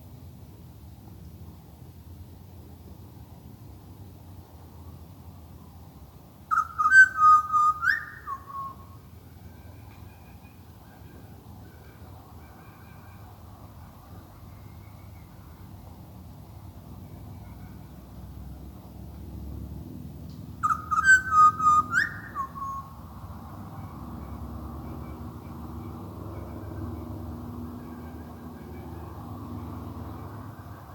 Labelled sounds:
Pied Butcherbird (Cracticus nigrogularis)
- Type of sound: dawn song